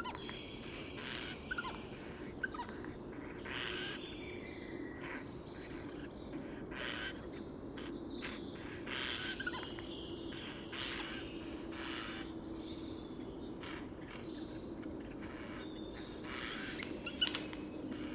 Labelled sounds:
Eurasian Jay (Garrulus glandarius)
- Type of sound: song